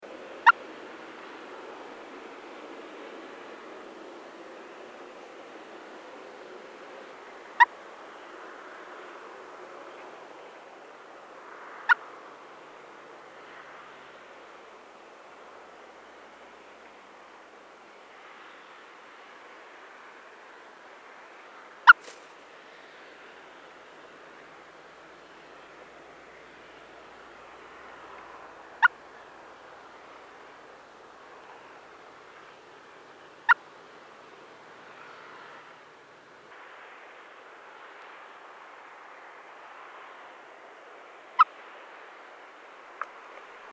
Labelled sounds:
White-tailed Ptarmigan (Lagopus leucura)
- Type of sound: song
- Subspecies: altipetens
- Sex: male
- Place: Loveland Pass, Summit County, Colorado, United States
- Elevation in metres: 3700
- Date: 2015-04-26 08:46